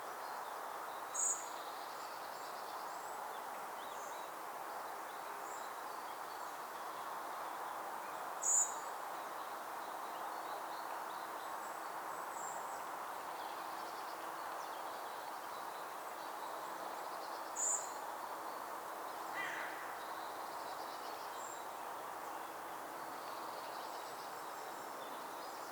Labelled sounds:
Common Blackbird (Turdus merula)
- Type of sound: call